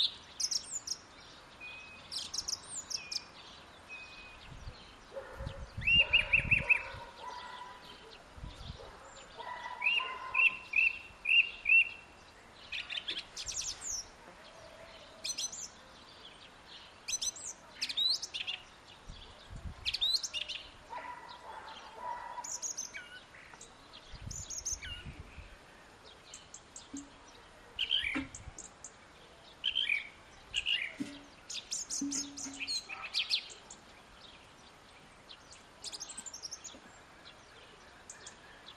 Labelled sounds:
Song Thrush (Turdus philomelos)
- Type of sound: song